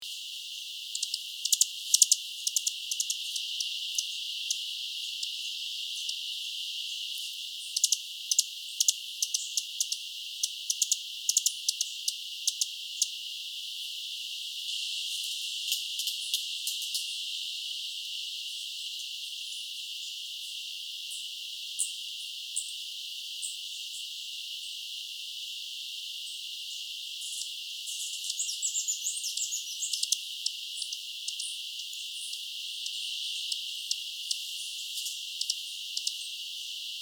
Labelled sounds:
Gorgeted Woodstar (Chaetocercus heliodor)
- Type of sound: call
- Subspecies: cleavesi
- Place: Guango Lodge, Napo, Ecuador
- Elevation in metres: 2600
- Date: 2008-01-11 16:00
- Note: calls from a male constantly visiting and perching low near a feeder; it would often give these calls as it fed and as it flew from the feeder to various perches. River and road noise filtered out